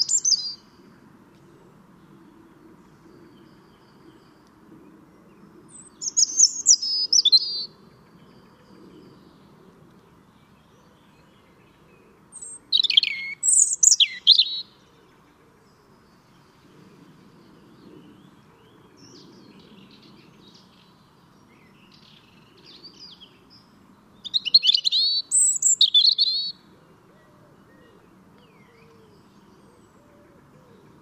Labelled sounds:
European Robin (Erithacus rubecula)
- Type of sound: song